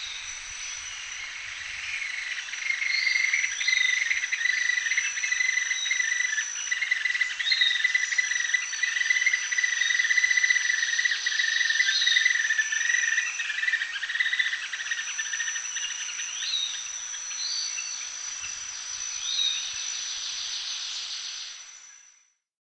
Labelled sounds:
Plain-brown Woodcreeper (Dendrocincla fuliginosa)
- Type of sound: rattle